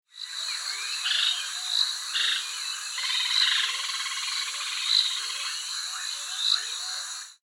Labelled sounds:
Red-crowned Woodpecker (Melanerpes rubricapillus)
- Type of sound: call
- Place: Esquinas lodge, Piedras Blancas NP, Puntarenas, Costa Rica
- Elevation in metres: 100
- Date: 2010-03-21 15:30